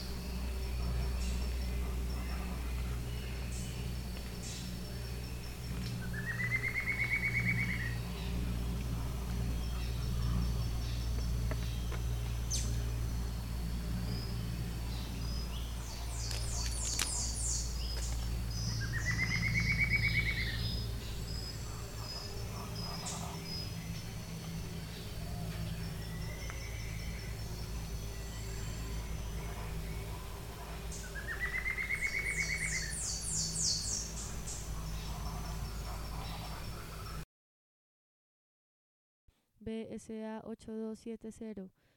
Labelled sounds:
Rusty-breasted Antpitta (Grallaricula ferrugineipectus)